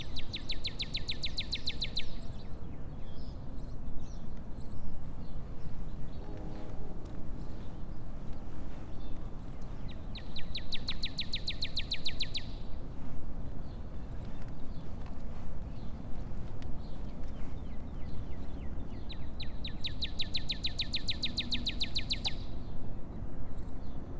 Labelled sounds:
Northern Cardinal (Cardinalis cardinalis)
- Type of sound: song
- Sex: male
- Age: adult
- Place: Niagara Falls, Regional Municipality of Niagara, Ontario, Canada
- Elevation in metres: 120
- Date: 2023-05-04 06:59